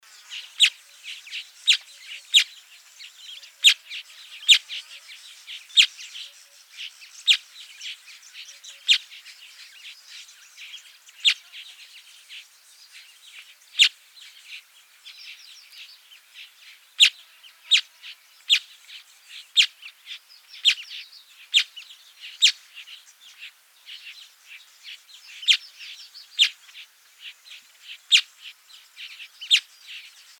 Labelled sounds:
Cape Weaver (Ploceus capensis)
- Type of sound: call
- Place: Malmesbury, West Coast DC, Western Cape, South Africa
- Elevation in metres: 40
- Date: 2019-10-20 09:45